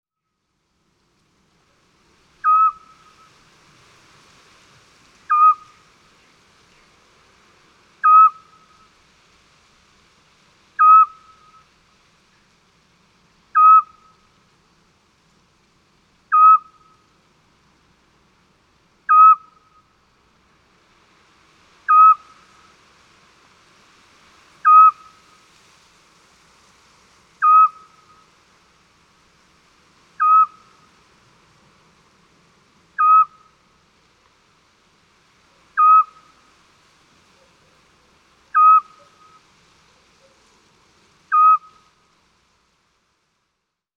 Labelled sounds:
Eurasian Scops Owl (Otus scops)
- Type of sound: song
- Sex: male
- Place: Tierra de Trujillo (near Trujillo), Cáceres, Extremadura, Spain
- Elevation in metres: 650
- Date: 2012-03-27 22:00